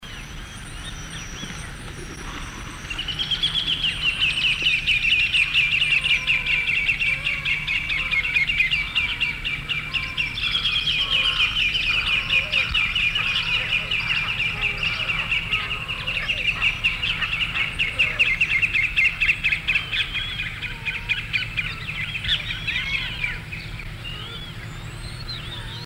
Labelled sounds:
Caribbean Hornero (Furnarius longirostris)
- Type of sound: song
- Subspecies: endoecus
- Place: Cienaga del Convento (Parque Crocodilia), Vereda El Puerto, Sabanagrande, Atlantico, Colombia
- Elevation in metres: 2
- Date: 2001-05-13 17:00